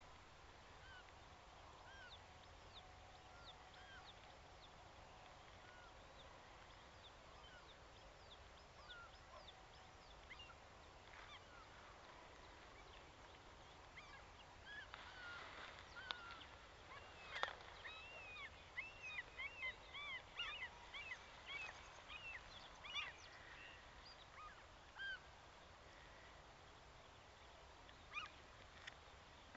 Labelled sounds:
Common Gull (Larus canus)
- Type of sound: flight call, song
- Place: Poretskiy rayon, Chuvashia, Russian Federation
- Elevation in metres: 80
- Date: 2013-04-21 08:00
- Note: shouts and songs during the eastward migration